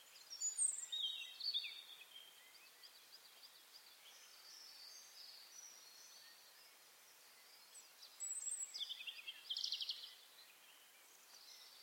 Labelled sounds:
European Robin (Erithacus rubecula)
- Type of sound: song